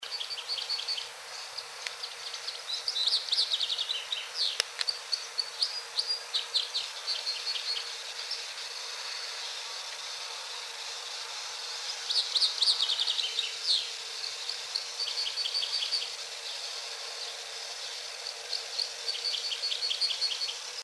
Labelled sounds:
Red Crossbill (Loxia curvirostra)
- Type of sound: song
- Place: Reith bei Kitzbuehel, Austria
- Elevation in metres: 800
- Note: Song from male in conifers on side of inhabited Alpine valley. Recorded with inferior equipment